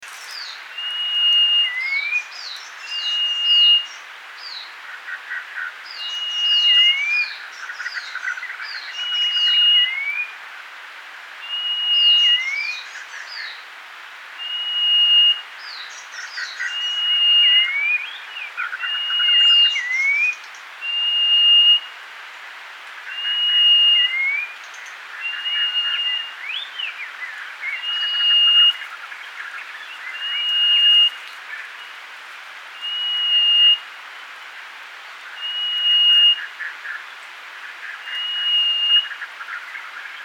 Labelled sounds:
Winifred's Warbler (Scepomycter winifredae)
- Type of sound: duet, song
- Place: Uluguru Mts, nr Bunduki, Morogoro Region, Tanzania
- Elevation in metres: 1450
- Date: 2017-10-14 09:30